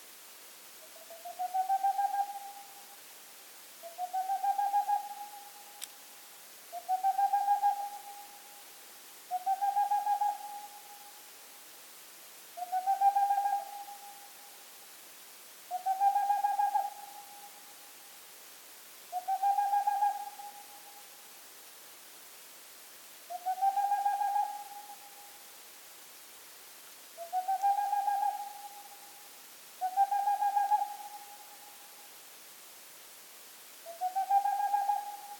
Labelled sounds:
Boreal Owl (Aegolius funereus)
- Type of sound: song